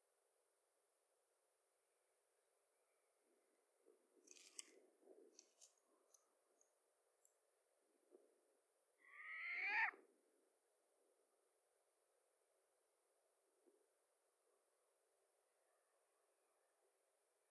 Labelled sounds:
Short-eared Owl (Asio flammeus)
- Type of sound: call